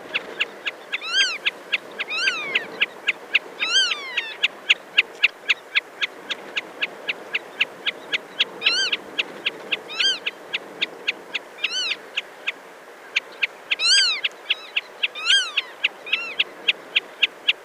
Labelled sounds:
Black-tailed Godwit (Limosa limosa)
- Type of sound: call